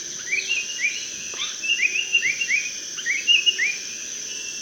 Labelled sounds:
Japanese Paradise Flycatcher (Terpsiphone atrocaudata)
- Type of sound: song
- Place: Orchid Island, Taiwan
- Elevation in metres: 60
- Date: 2020-04-21 07:00